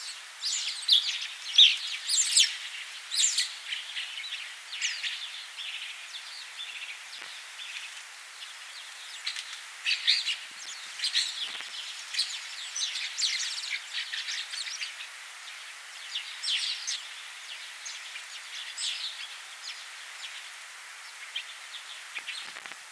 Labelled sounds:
Grey-crowned Rosy Finch (Leucosticte tephrocotis)
- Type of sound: call